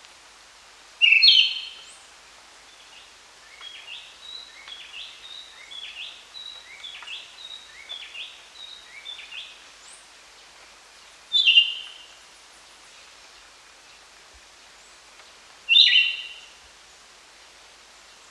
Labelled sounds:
Andean Solitaire (Myadestes ralloides)
- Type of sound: song